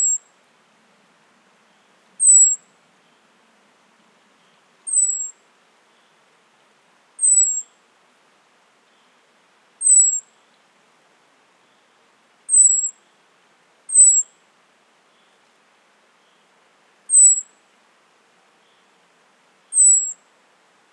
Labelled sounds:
European Robin (Erithacus rubecula)
- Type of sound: alarm call